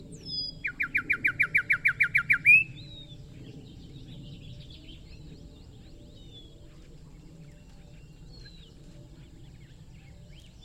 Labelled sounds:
Banded Wren (Thryophilus pleurostictus)
- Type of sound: song
- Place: Presa de los carros, Chietla, Puebla, Mexico
- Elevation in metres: 1100
- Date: 2016-07-14 08:00